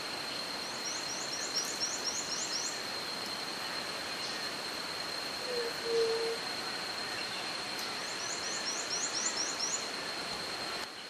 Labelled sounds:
Creamy-bellied Gnatcatcher (Polioptila lactea)
- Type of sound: song
- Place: Irani, Santa Catarina, Brazil
- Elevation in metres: 1000
- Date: 2014-01-18 09:00